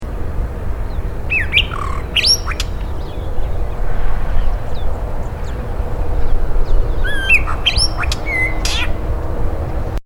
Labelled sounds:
Blue Mockingbird (Melanotis caerulescens)
- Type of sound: SONG
- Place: MEX OAX MONTE ALBAN, Mexico
- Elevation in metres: 1700
- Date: 2010-06-13